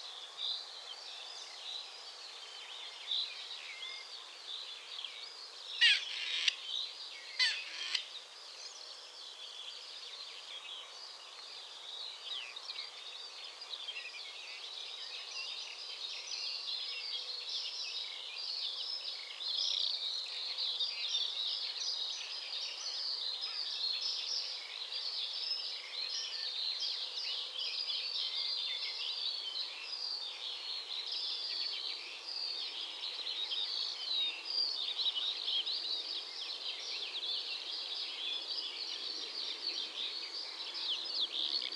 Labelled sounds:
Grey Partridge (Perdix perdix)
- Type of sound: song